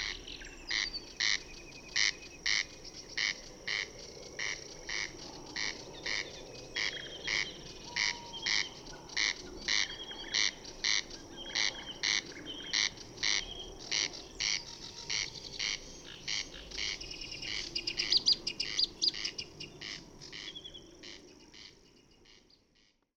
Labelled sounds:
Corn Crake (Crex crex)
- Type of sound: song